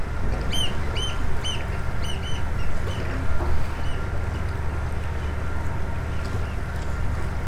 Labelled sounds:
Eurasian Oystercatcher (Haematopus ostralegus)
- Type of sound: flight call
- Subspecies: ostralegus
- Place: North Sea, offshore, Germany
- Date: 2012-03-15
- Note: - the recording is intended to convey the impression of distant birds -